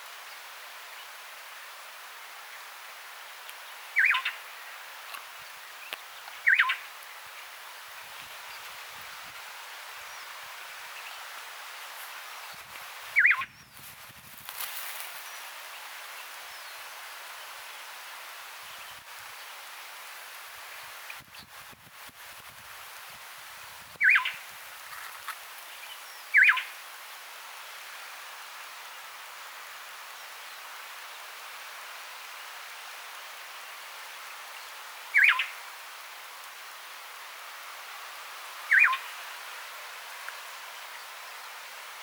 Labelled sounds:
Yellow-crowned Gonolek (Laniarius barbarus)
- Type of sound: call